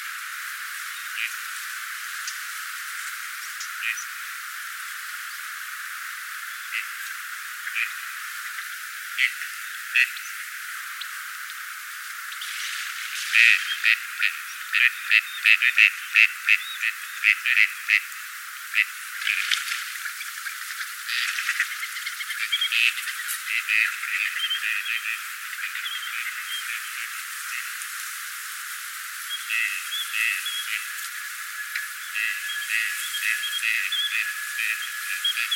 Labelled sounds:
Gadwall (Mareca strepera)
- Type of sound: call, flight call
- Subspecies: strepera
- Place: Bajo Bidasoa (near Irun), Gipuzkoa, Basque Country, Spain
- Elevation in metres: 0
- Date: 2015-04-08 11:00